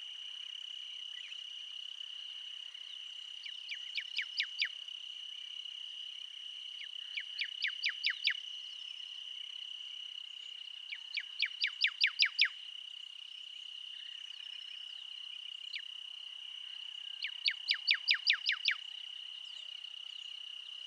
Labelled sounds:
Pyrrhuloxia (Cardinalis sinuatus)
- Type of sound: song